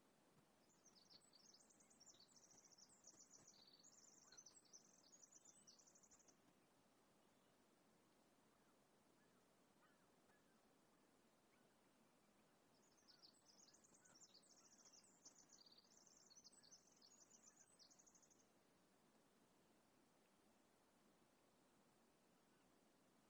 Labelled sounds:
Pacific Wren (Troglodytes pacificus)
- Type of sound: song